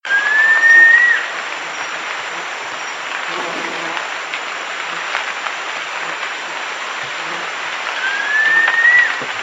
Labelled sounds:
Rufous-tailed Flatbill (Ramphotrigon ruficauda)
- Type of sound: song
- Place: Roura, Montagne des Chevaux, French Guiana
- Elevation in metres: 110
- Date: 2017-09-12 14:00